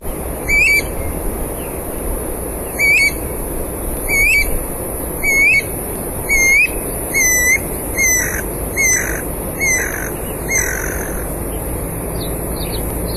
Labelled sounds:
Guira Cuckoo (Guira guira)
- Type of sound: song
- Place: Desembocadura del Arroyo San Antonio, Uruguay
- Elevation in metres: 10
- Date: 2011-11-11 12:00